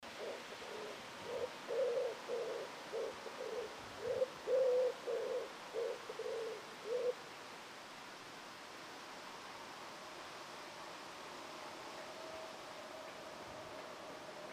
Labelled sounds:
Common Wood Pigeon (Columba palumbus)
- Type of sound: song
- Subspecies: palumbus
- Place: Wijk Seghwaert, Zoetermeer, Netherlands
- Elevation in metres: -2
- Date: 2010-07-25 10:57